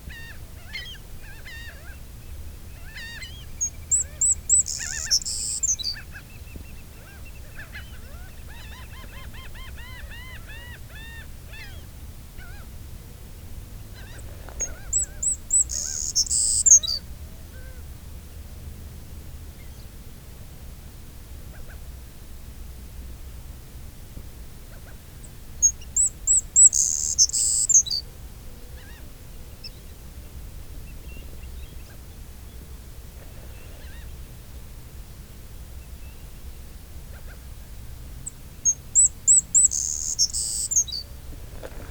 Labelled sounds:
Savannah Sparrow (Passerculus sandwichensis)
- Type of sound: song